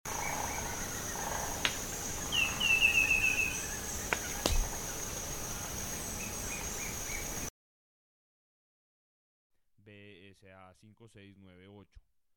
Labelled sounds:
Black-capped Becard (Pachyramphus marginatus)
- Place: PNN Chiribiquete, cunaré- Amú, Colombia
- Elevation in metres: 350
- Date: 2001-01-02